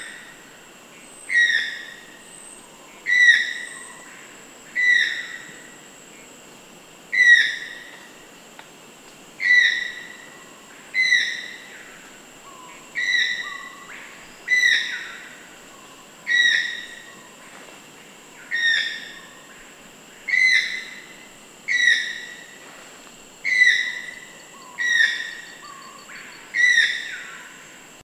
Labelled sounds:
Channel-billed Toucan (Ramphastos vitellinus)
- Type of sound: canto